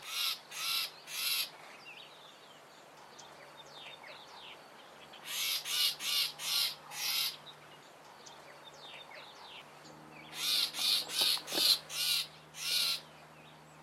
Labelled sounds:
Southern Tchagra (Tchagra tchagra)
- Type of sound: alarm call
- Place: Port Alfred, Western District, Eastern Cape, South Africa
- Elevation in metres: 150
- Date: 2019-04-13 11:00